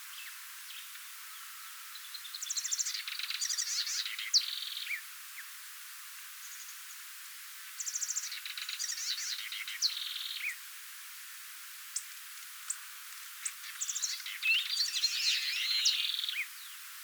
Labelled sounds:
House Wren (Troglodytes aedon)
- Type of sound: song